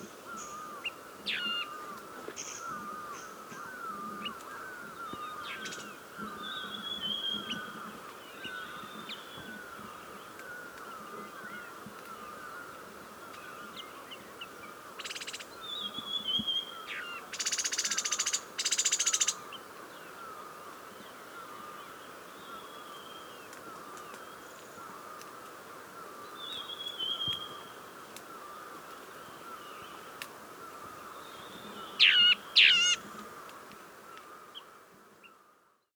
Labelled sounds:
White-breasted Parrotbill (Psittiparus ruficeps)
- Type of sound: call